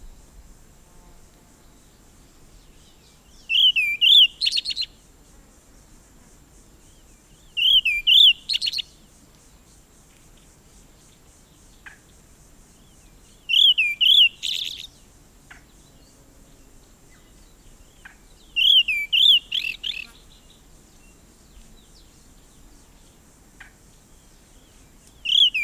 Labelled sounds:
Kurrichane Thrush (Turdus libonyana)
- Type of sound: song